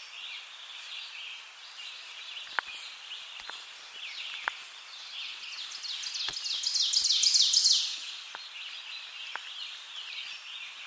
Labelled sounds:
Ovenbird (Seiurus aurocapilla)
- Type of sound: song